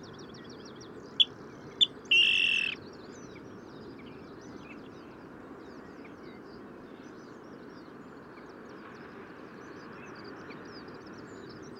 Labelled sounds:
Water Rail (Rallus aquaticus)
- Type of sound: call